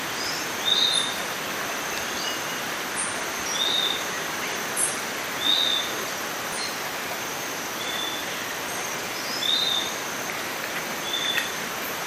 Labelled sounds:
Piratic Flycatcher (Legatus leucophaius)
- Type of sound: call
- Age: adult
- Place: ESEC de Murici, Murici-AL, Alagoas, Brazil
- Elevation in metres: 600
- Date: 2022-01-11 7:11